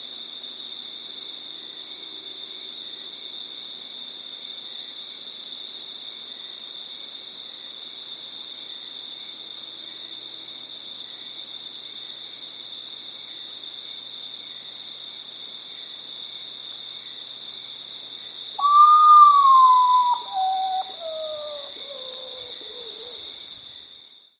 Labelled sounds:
Common Potoo (Nyctibius griseus)
- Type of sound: song